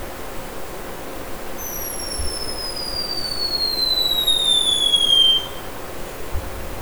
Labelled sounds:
Sharpbill (Oxyruncus cristatus)
- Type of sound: song
- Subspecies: cristatus
- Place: PETP Jacarandá, Teresópolis, State of Rio de Janeiro, Brazil
- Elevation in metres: 1000
- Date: 2021-08-09 10:15